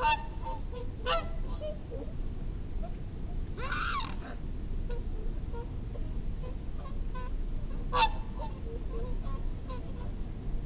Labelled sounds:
Whooper Swan (Cygnus cygnus)